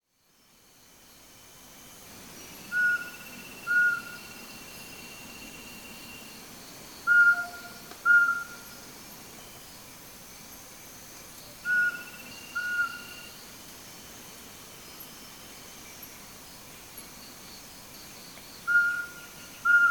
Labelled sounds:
Mountain Scops Owl (Otus spilocephalus)
- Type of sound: duet
- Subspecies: vulpes
- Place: Fraser's Hill (High Pines), Pahang, Malaysia
- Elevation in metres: 1300
- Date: 2023-06-03 06:00